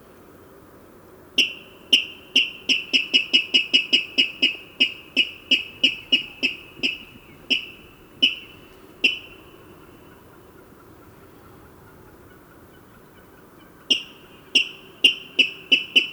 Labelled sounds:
Water Rail (Rallus aquaticus)
- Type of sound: song